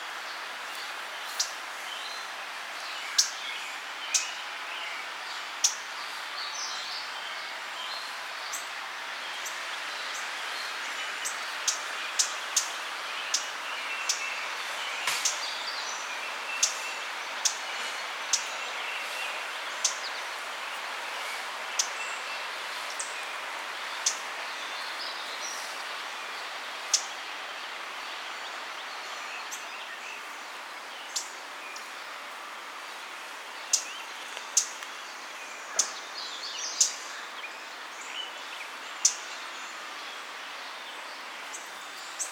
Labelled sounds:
Mourning Warbler (Geothlypis philadelphia)
- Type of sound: call